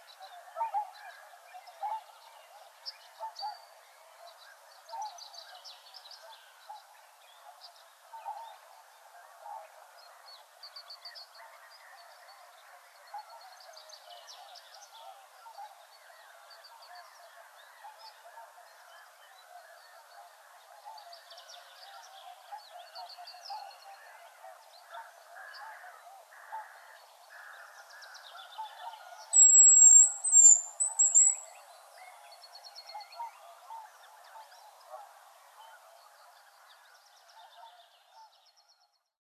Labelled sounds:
Hazel Grouse (Tetrastes bonasia)
- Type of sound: song